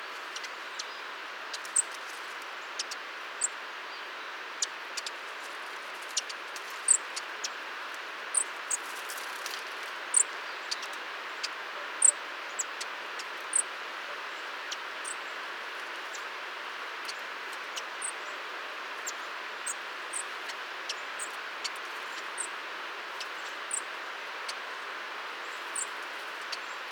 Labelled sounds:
Black-throated Bushtit (Aegithalos concinnus)
- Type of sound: call
- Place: Dajia River, Taiwan
- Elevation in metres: 1700
- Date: 2020-01-21 10:00